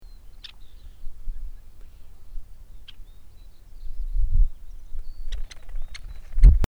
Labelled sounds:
Red-necked Phalarope (Phalaropus lobatus)
- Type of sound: call, flight call
- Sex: female
- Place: Brough Lodge, Shetland Islands, Scotland, United Kingdom
- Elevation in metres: 0
- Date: 2022-06-05 10:00
- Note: Calls, then flight calls and wingbeats from bird close to road (NB not disturbed at a breeding colony)